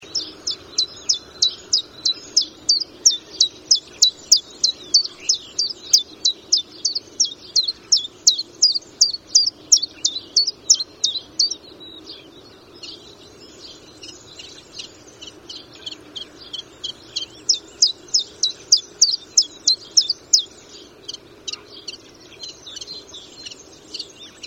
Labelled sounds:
Common Chiffchaff (Phylloscopus collybita)
- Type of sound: call, song
- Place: Embassament d'Utxesa-Secà, Segrià, Catalunya, Spain
- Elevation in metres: 150
- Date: 2016-03-24 09:34